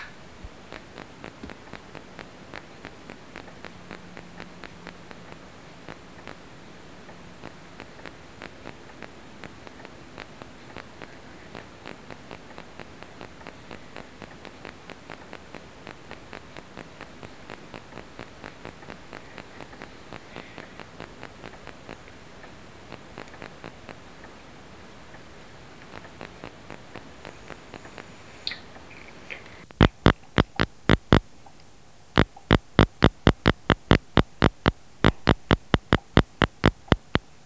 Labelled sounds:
Poecilimon izmirensis
- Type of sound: calling song
- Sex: male
- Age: adult
- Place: Manisa, Sipil Dagh Milli Parki (ca. 5 km südl. Manisa) (27° 26' E, 38° 33' N), elev. 1200 m, coll. K.-G. Heller, location: loc_HEL00003, Turkey
- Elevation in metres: 1200
- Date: 2000-06-24
- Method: studio recording
- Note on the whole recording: original filename: POIZ0006.wav, Aussteuerung während Aufnahme verändert